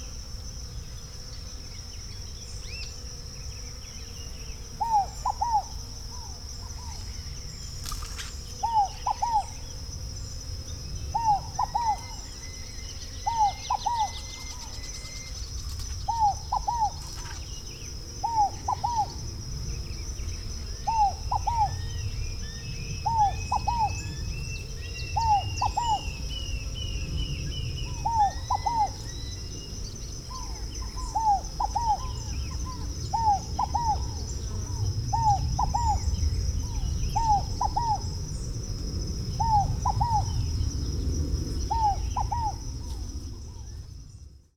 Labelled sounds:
Scaled Dove (Columbina squammata)
- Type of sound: song